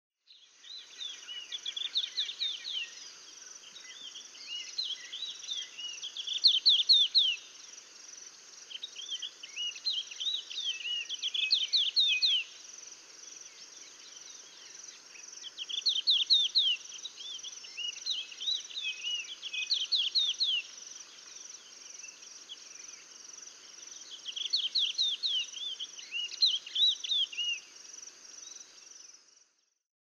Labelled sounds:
Red-capped Crombec (Sylvietta ruficapilla)
- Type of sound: song
- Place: Jellis' Farm (Lazy J Ranch), Lusaka, Zambia
- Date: 2017-12-16 08:15
- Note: ID certainty 80%. Cold and windy